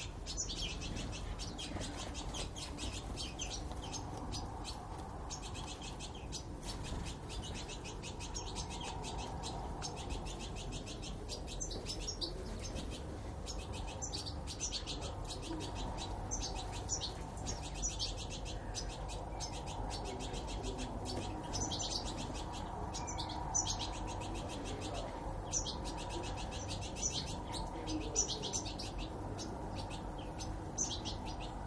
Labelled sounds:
European Goldfinch (Carduelis carduelis)